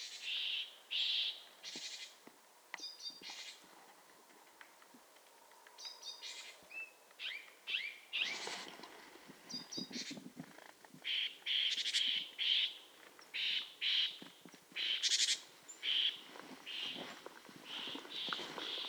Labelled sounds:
Corsican Nuthatch (Sitta whiteheadi)